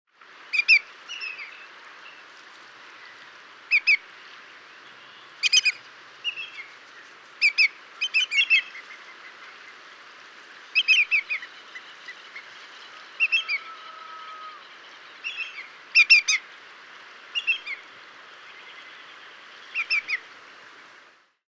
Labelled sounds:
Greater Yellowlegs (Tringa melanoleuca)
- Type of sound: Call
- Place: Laguna Quilo, Chiloé, X Región, Chile
- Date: 2018-12-04 16:00